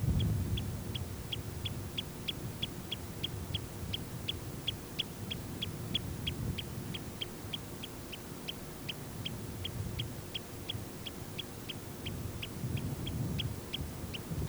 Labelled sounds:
Cordilleran Canastero (Asthenes modesta)
- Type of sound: call